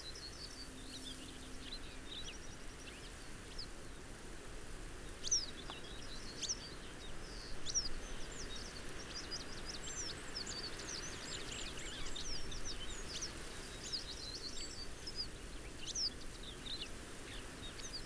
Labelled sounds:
Western Yellow Wagtail (Motacilla flava)